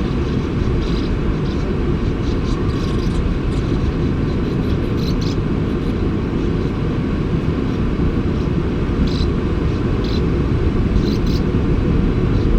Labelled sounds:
Sand Martin (Riparia riparia)